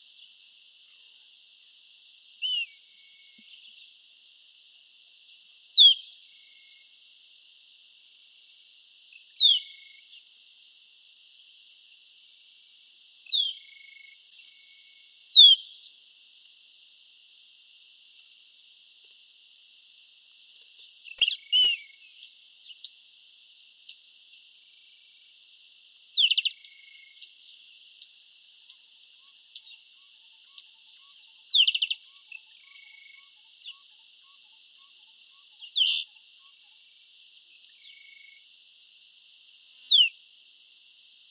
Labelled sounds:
Southern Black Flycatcher (Melaenornis pammelaina)